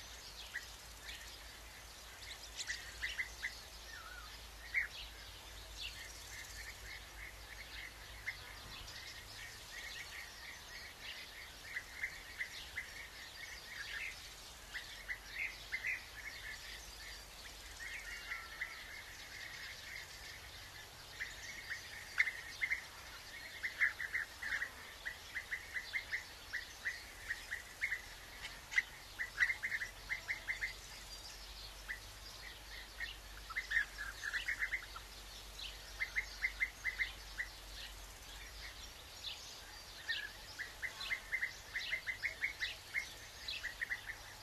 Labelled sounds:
European Bee-eater (Merops apiaster)